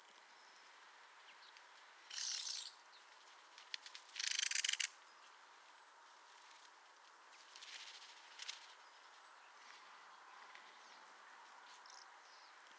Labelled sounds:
Mistle Thrush (Turdus viscivorus)
- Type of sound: call, flight call
- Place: Les Bréviaires, Yvelines, Île-de-France, France
- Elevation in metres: 170
- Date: 2018-12-25 09:30